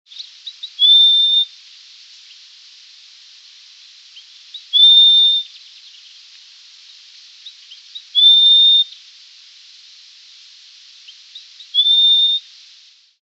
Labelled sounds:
Purple-throated Euphonia (Euphonia chlorotica)
- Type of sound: song
- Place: Samaipata, Santa Cruz, Bolivia
- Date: 2004-07-25